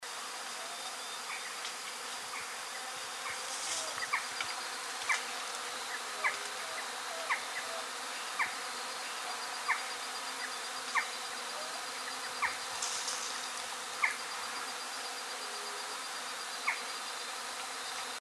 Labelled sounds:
Ash-throated Crake (Mustelirallus albicollis)
- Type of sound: call
- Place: Rio Sucuriú, Três Lagoas, Mato Grosso do Sul, Brazil
- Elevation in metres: 290
- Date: 2019-07-22 6:36
- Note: DCB 762-13f